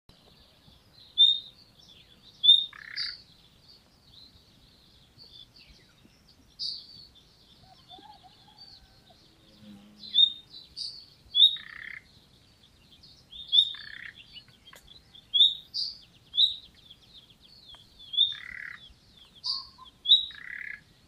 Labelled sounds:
Common Nightingale (Luscinia megarhynchos)
- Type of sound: alarm call, call
- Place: Oder-Spree (near Storkow (Mark)), Brandenburg, Germany
- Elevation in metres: 40
- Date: 2019-07-01 04:49